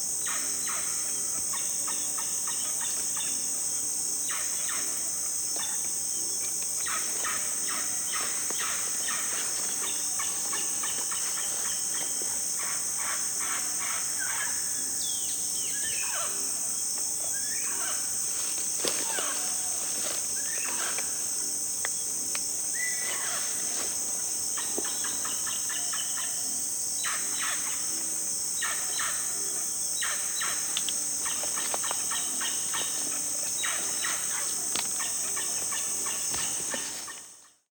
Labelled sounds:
Northern Mealy Amazon (Amazona guatemalae)
- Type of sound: call